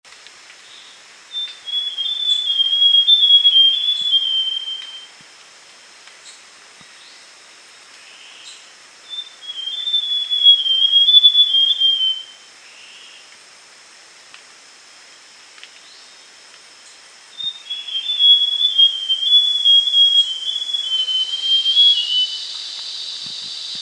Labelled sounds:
Forest Scrub Robin (Cercotrichas leucosticta)
- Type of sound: song
- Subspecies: leucosticta
- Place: Atewa Forest, Ghana
- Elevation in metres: 800
- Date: 2016-04-16